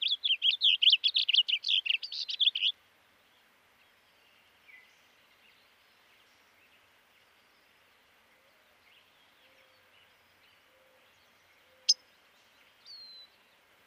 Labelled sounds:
Blue Grosbeak (Passerina caerulea)